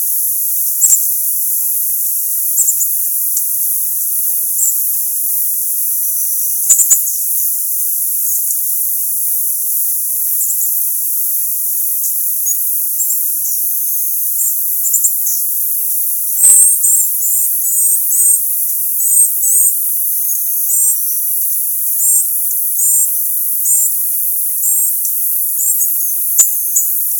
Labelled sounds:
Red-faced Crimsonwing (Cryptospiza reichenovii)
- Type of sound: begging call, call
- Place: Vikongwa camp and general area, Ndundulu, Udzungwa Mts, Tanzania
- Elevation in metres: 1385
- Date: 2018-11-03 12:54
- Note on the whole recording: Volume increase and aggressive high pass filter applied using Audacity. Two immature birds - possible young males - were possible feed by an adult